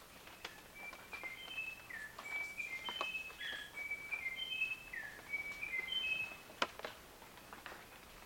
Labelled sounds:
Munchique Wood Wren (Henicorhina negreti)
- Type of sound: song
- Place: Colombia Reserva Natural Cerro El Ingles, Valle del Cauca, Colombia
- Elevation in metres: 2100
- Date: 2011-03-11 07:00